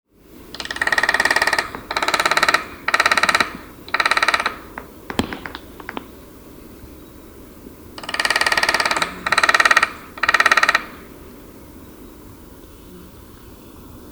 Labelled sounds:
Lesser Spotted Woodpecker (Dryobates minor)
- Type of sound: drumming, song
- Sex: female
- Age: adult
- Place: Stange, Hedmark, Norway
- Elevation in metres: 150
- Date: 2020-02-24 09:54